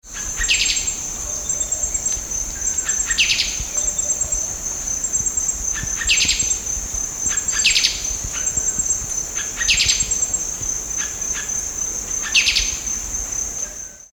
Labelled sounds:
Cinereous Antshrike (Thamnomanes caesius)
- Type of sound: Call
- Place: Allpahuayo-Mishana Reserve, Peru
- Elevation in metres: 120
- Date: 2011-07-31 9:29